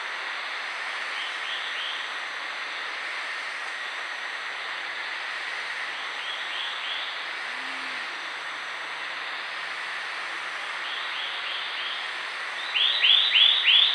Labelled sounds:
Pale-blue Monarch (Hypothymis puella)